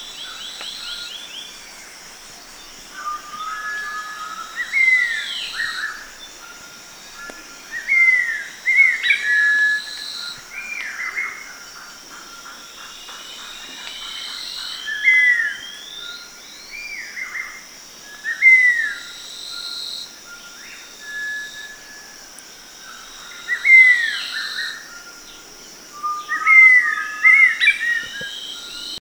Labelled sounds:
Cinnamon Attila (Attila cinnamomeus)
- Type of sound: song